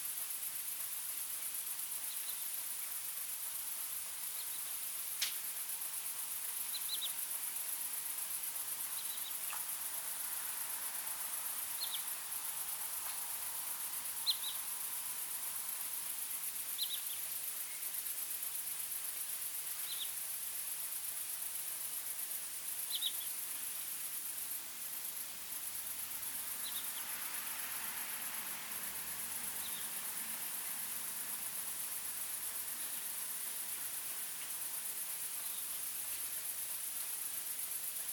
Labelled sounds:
Wood Sandpiper (Tringa glareola)
- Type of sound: flight call, nocturnal flight call
- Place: Kekerdom, Ubbergen, Gelderland, Netherlands
- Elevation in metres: 20
- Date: 2019-08-02 22:30